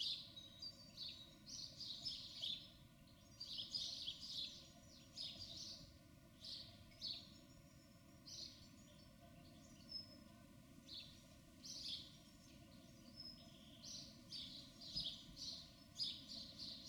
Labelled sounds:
House Sparrow (Passer domesticus)